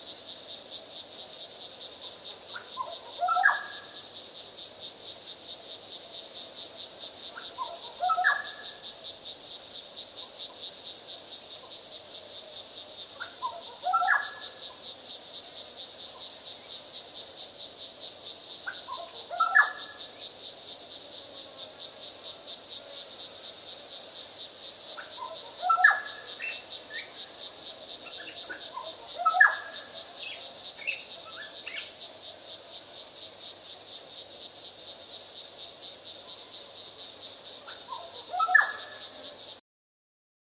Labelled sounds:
Black-headed Oriole (Oriolus larvatus)
- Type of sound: song